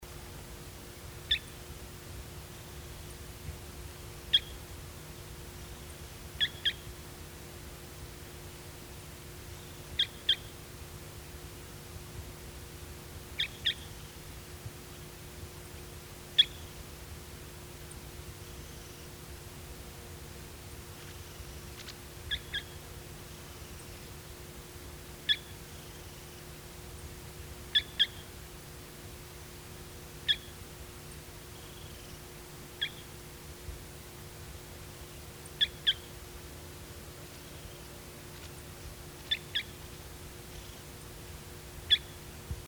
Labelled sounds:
Zimmer's Tapaculo (Scytalopus zimmeri)
- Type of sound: call
- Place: Salta: Finca El Candado, Argentina
- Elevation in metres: 2880
- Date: 2009-03-27 09:10